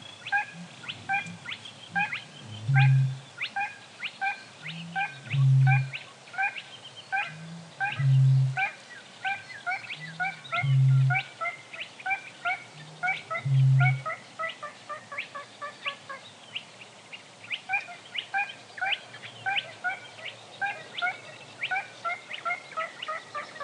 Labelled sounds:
Little Crake (Zapornia parva)
- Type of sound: song